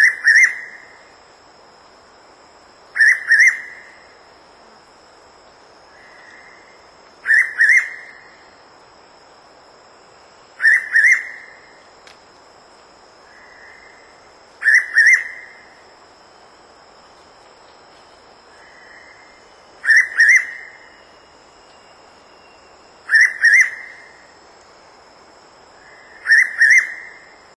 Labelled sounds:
Hooded Pitta (Pitta sordida)
- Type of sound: song